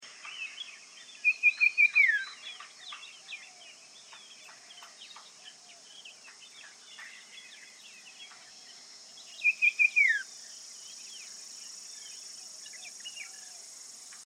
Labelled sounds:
Common Iora (Aegithina tiphia)
- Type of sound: song, subsong
- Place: Pale-Velsao, Goa, India
- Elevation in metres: 10
- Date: 2020-05-04 07:00